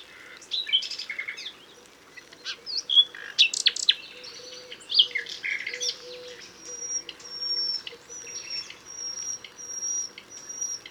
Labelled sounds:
Common Nightingale (Luscinia megarhynchos)